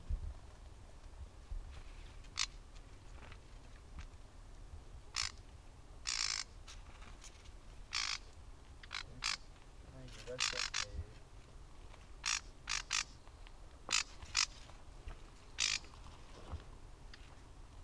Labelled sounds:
Sedge Warbler (Acrocephalus schoenobaenus)
- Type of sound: call
- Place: Bou Moussi, Tata Province, Souss-Massa, Morocco
- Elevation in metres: 500
- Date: 2024-03-06 09:00